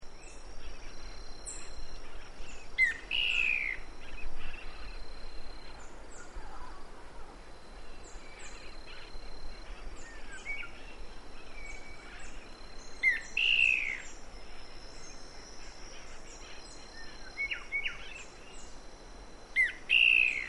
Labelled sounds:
Riparian Antbird (Cercomacroides fuscicauda)
- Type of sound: song
- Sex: male
- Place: Manu Learning Center, Madre de Dios, Peru
- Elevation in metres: 500
- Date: 2011-06-28 06:35
- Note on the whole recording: Typical, natural song. From footbridge crossing creek in forest opening. Under 'friaje' conditions, cool and cloudy and temps in the low 60s F (~16 C)